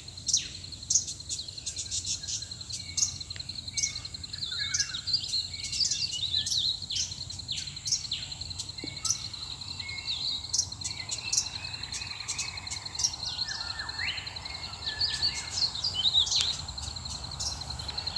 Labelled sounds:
White-browed Scrubwren (Sericornis frontalis)
- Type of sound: call